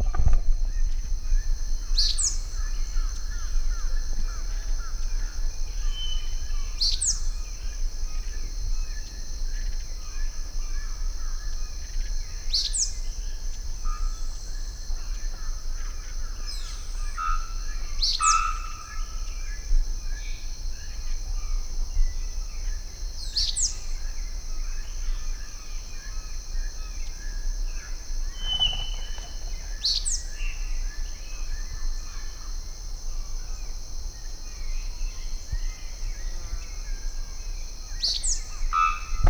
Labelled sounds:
Yellow-throated Euphonia (Euphonia hirundinacea)
- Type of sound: song
- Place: Puntarenas, Costa Rica
- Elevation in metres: 1400
- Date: 2013-05-30 04:26